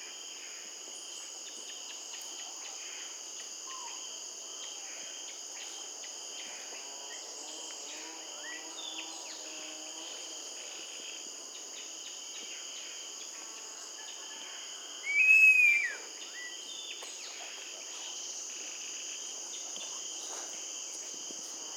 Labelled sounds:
Scaled Fruiteater (Ampelioides tschudii)
- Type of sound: song